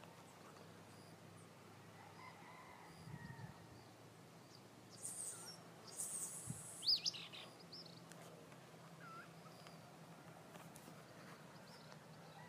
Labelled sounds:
Caribbean Elaenia (Elaenia martinica)